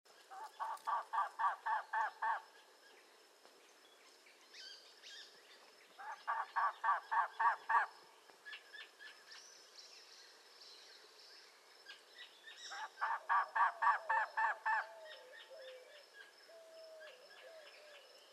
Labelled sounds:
Elegant Trogon (Trogon elegans)
- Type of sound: song
- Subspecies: canescens
- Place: Minas Nuevas, Álamos, Sonora, Mexico
- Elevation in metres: 500
- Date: 2018-07-26 09:07
- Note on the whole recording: Arroyo Aguamarina; individual no 2 of three recorded today; interval shortened at 2:01 after it moved